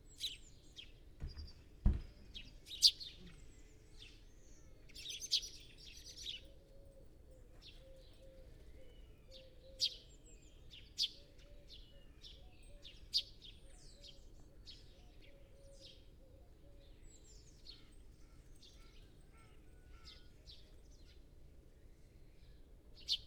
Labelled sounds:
Eurasian Tree Sparrow (Passer montanus)
- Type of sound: call